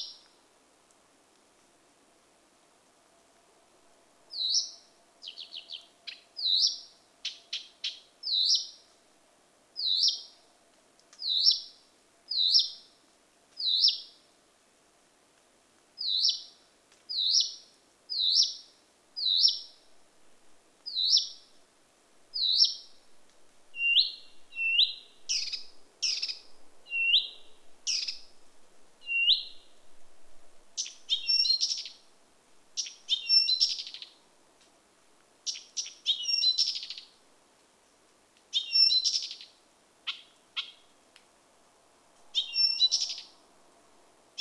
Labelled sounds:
Blyth's Reed Warbler (Acrocephalus dumetorum)